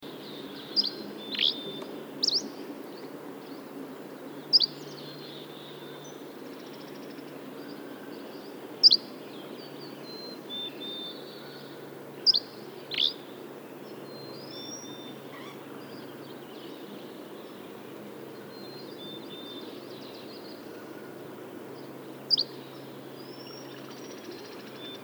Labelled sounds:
American Dusky Flycatcher (Empidonax oberholseri)
- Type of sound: song
- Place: Henness Pass Rd, Sierra County, California, United States
- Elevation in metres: 2000
- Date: 2017-05-20 07:43